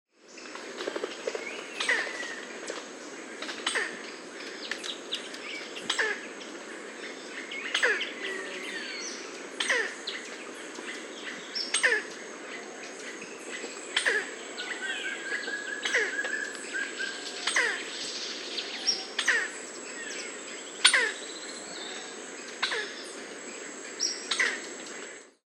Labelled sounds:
Red-necked Woodpecker (Campephilus rubricollis)
- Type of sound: call
- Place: Mozeskreek area, W Suriname, Suriname
- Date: 2014-03-13 11:00